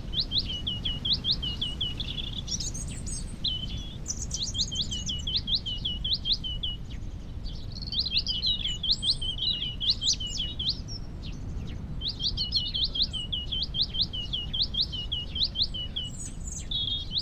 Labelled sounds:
Great Tit (Parus major)
- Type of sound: call